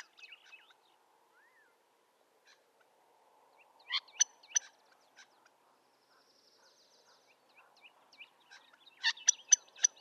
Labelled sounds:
Gambel's Quail (Callipepla gambelii)
- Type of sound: call